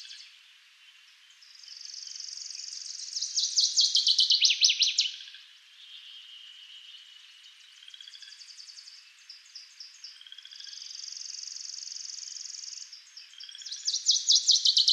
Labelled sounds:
Northern Waterthrush (Parkesia noveboracensis)
- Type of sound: song